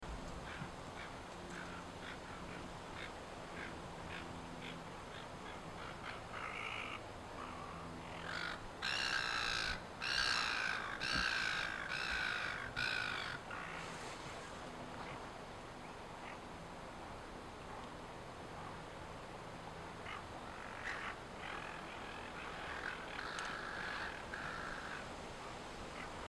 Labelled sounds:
Silver Gull (Chroicocephalus novaehollandiae)
- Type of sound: call
- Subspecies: novaehollandiae
- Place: Viewbank, Victoria, Australia
- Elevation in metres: 30
- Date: 2016-03-14 12:30
- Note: Several birds calling from a drying out wetland